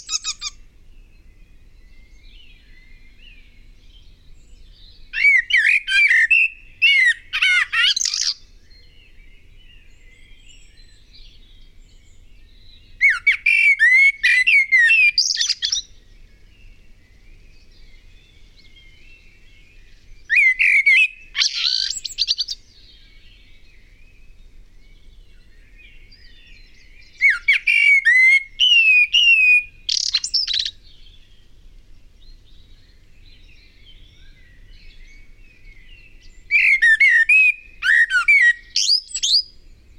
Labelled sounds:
Common Blackbird (Turdus merula)
- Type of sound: song